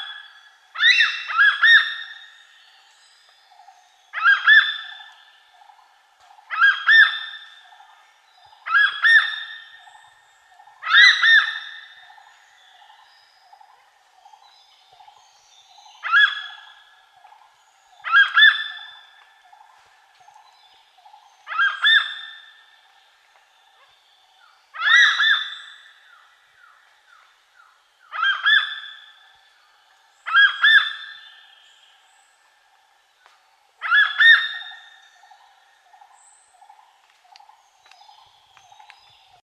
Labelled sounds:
Austen's Brown Hornbill (Anorrhinus austeni)
- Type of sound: call